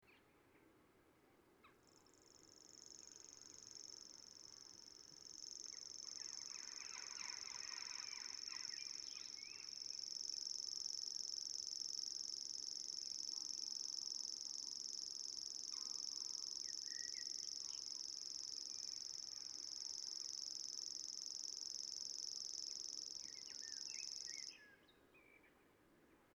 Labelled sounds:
Common Grasshopper Warbler (Locustella naevia)
- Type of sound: song
- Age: adult
- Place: Hjälstaviken, Enköping, Sweden
- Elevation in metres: 0
- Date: 2022-06-14 21:30
- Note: Bird sitting in a ditch. Record distance about 25m. Recorded with Telinga Twin Science parabola and Zoom H5